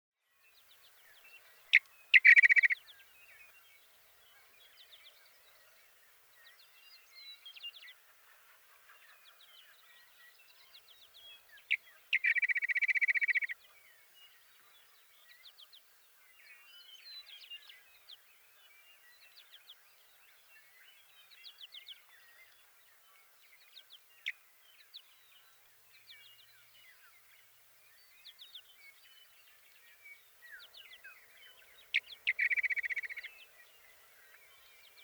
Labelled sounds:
Western Meadowlark (Sturnella neglecta)
- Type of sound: call, song
- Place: Benton Lake NWR, Great Falls, Montana, United States
- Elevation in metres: 1100
- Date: 2011-05-31 08:26